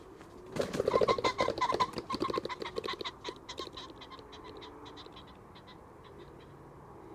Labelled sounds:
Common Pheasant (Phasianus colchicus)
- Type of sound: call
- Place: Tournai, Hainaut, Wallonie, Belgium
- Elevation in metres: 50
- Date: 2021-03-02 15:30
- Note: Calls and flight noises following a disturbance